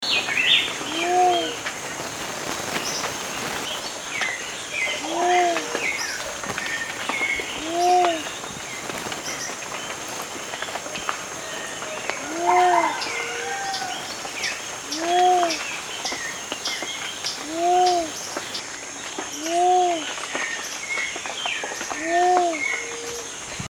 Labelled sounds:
Grey-headed Dove (Leptotila plumbeiceps)
- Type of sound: call
- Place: Los Chiles, Provincia de Alajuela, Costa Rica
- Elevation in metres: 50
- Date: 2019-07-18 07:00